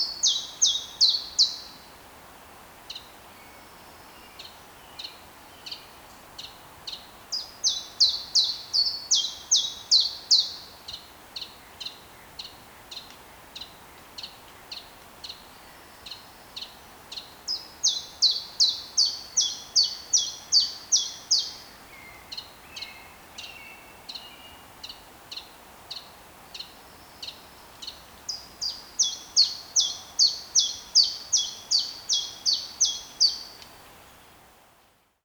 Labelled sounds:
Common Chiffchaff (Phylloscopus collybita)
- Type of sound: song